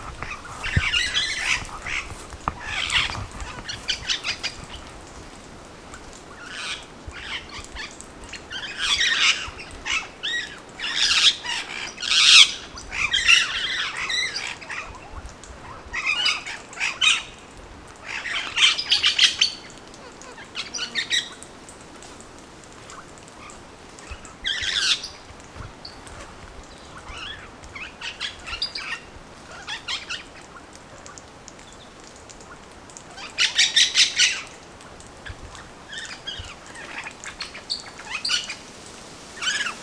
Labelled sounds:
White-fronted Amazon (Amazona albifrons)
- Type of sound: call